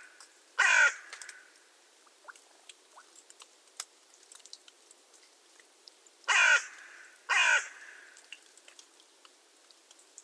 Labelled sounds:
Hooded Crow (Corvus cornix)
- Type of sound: call